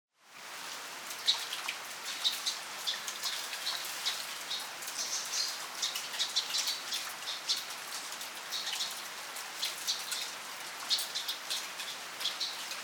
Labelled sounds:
Large Scrubwren (Sericornis nouhuysi)
- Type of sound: call
- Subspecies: stresemanni
- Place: Bilbilokabip, Ok Tedi headwaters, Western Province, Papua New Guinea
- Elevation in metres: 1800
- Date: 2013-02-23 10:30
- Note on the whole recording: Small group foraging